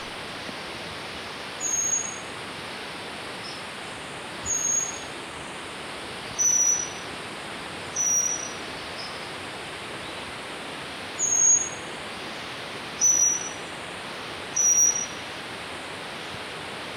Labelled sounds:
Pygmy Cupwing (Pnoepyga pusilla)
- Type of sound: song
- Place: Gunung Gede National Park, Java, Indonesia
- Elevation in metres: 1750
- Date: 1996-04-04